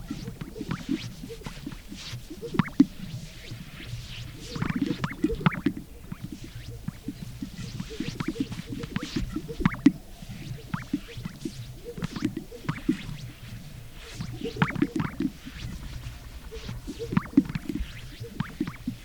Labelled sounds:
Sage Grouse (Centrocercus urophasianus)
- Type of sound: song